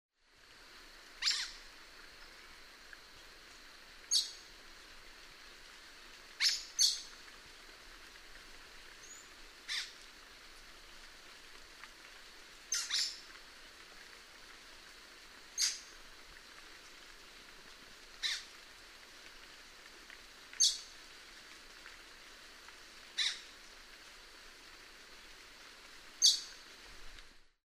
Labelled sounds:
Black-headed Saltator (Saltator atriceps)
- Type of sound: call
- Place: Finca Rubel Chaim, Alta Verapaz, Guatemala
- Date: 2024-02-18 08:00